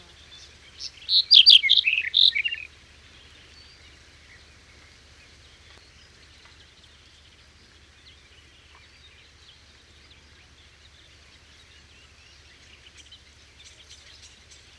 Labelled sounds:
Black-headed Bunting (Emberiza melanocephala)
- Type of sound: song
- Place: Lesvos (near Kampos), Northern Aegean, Egeo, Greece
- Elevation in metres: 10
- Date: 2016-05-29 10:00